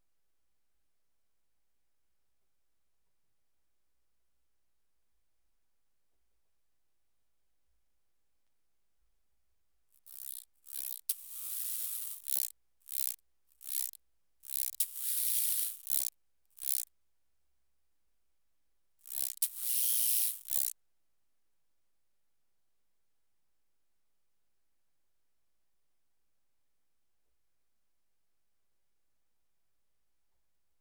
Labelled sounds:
Arcyptera fusca
- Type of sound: calling song